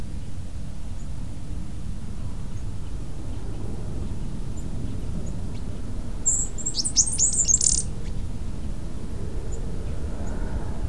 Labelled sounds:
Dusky Grasswren (Amytornis purnelli)
- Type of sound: call, song
- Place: Honeymoon Range, Barkly Shire, Northern Territory, Australia
- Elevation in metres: 380
- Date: 2017-05-27 07:45
- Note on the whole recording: ARU recording. 2 strong song sequences from a bird very close to the recorder followed by some contact calls and shorter song sequences. Unfortunately some highway noise interference near beginning of recording